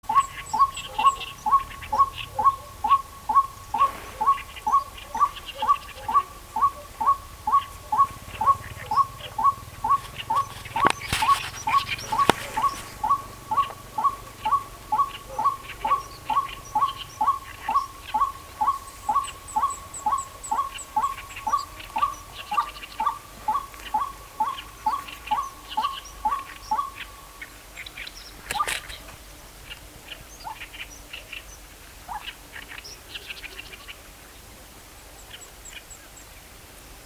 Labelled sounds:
White-breasted Waterhen (Amaurornis phoenicurus)
- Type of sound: call, song
- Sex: male
- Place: Khasan, Khasanskiy rayon, Primorskiy kray, Russian Federation
- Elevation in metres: 30
- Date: 2015-06-18 17:00